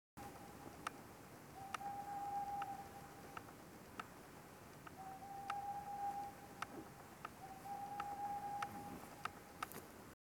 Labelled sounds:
Boreal Owl (Aegolius funereus)
- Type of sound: song
- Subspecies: funereus
- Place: SW-Jutland, Denmark
- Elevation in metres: 25
- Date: 2014-05-04 23:00